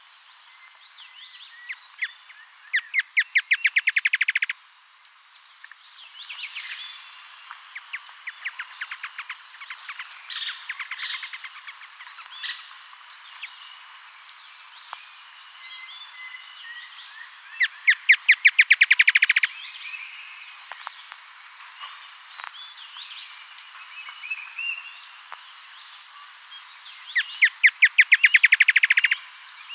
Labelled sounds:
Dugand's Antwren (Herpsilochmus dugandi)
- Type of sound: song
- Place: ACTS, Loreto, Peru
- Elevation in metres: 110
- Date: 2015-05-23 07:30